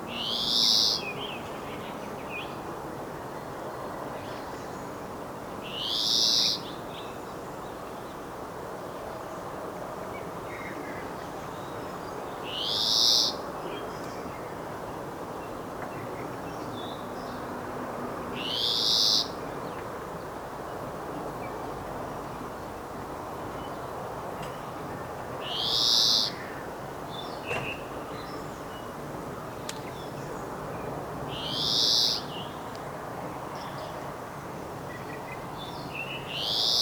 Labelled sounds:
European Greenfinch (Chloris chloris)